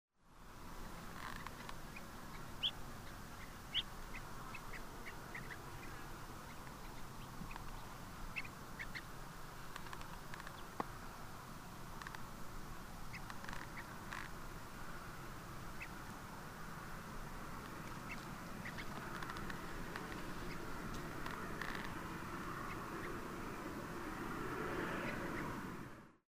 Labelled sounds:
Black-crowned Sparrow-Lark (Eremopterix nigriceps)
- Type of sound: call
- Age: juvenile
- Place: Ash Sharqiyah North Governorate, Oman
- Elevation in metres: 90
- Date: 2023-01-19 14:00